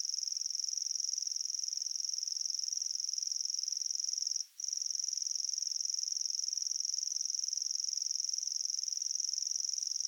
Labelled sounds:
Common Grasshopper Warbler (Locustella naevia)
- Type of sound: song